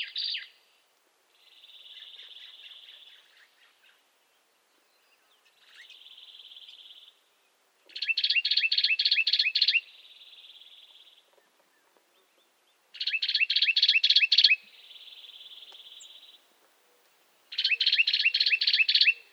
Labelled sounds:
Juniper Titmouse (Baeolophus ridgwayi)
- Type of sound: song